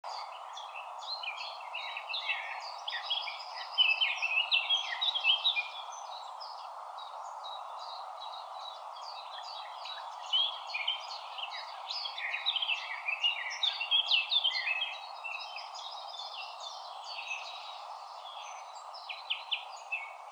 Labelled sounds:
Eurasian Blackcap (Sylvia atricapilla)
- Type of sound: song
- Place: Augsburg, Augsburger Stadtwald, Haunstetter Geräumt -dohei, Germany
- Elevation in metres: 500
- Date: 2016-06-27 05:00
- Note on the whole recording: in mixed forest -- sound was trapped -- Eurasian Jay at: 4:55-7:07